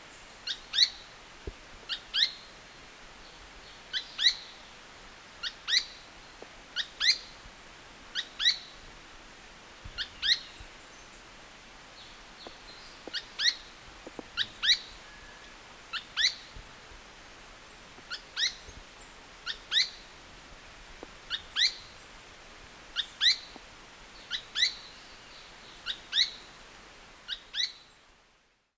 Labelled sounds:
Azara's Spinetail (Synallaxis azarae)
- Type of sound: call